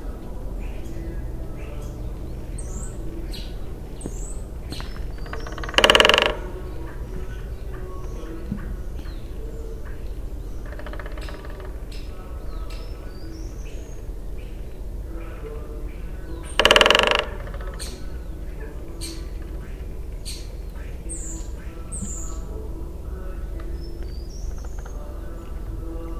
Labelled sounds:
Great Spotted Woodpecker (Dendrocopos major)
- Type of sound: drumming